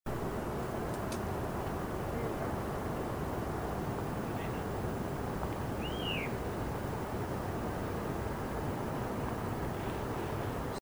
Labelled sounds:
White-crested Elaenia (Elaenia albiceps)
- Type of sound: song
- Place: Machu Picchu, Cuzco, Peru
- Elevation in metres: 2400
- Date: 2011-11-09 08:00